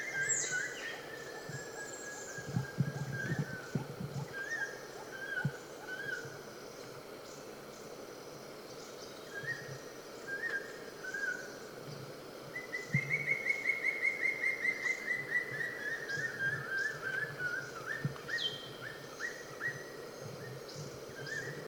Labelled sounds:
Chestnut-hooded Laughingthrush (Pterorhinus treacheri)
- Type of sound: song